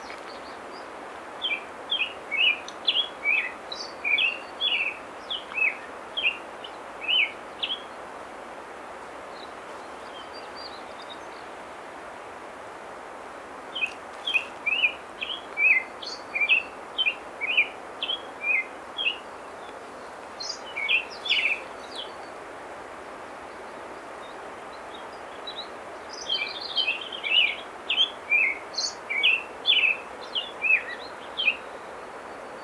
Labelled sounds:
Black-headed Grosbeak (Pheucticus melanocephalus)
- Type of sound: song
- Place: Big Pine Canyon, South Fork, Inyo County, California, United States
- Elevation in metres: 2500
- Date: 2021-06-14 08:30